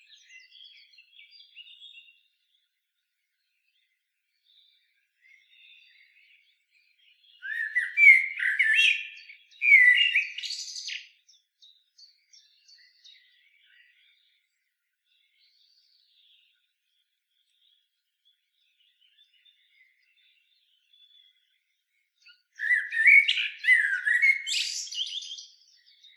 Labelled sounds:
Common Blackbird (Turdus merula)
- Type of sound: song